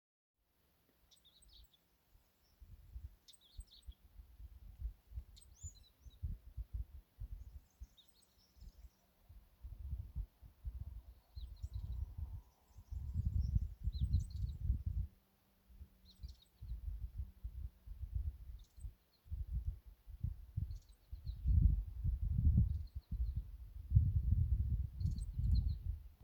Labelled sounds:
Northern Wheatear (Oenanthe oenanthe)
- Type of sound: song
- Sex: male
- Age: adult
- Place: Sila National Park, Province of Cosenza, Calabria, Italy
- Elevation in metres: 1600
- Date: 2021-04-09 11:46